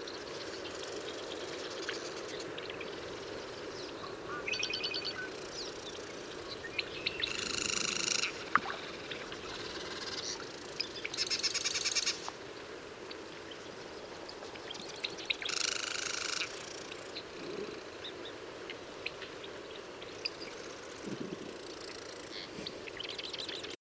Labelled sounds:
Marsh Wren (Cistothorus palustris)
- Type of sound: song